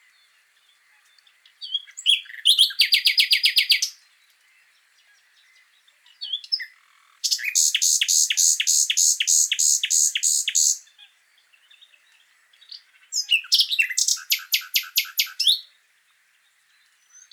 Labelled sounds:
Common Nightingale (Luscinia megarhynchos)
- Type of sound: song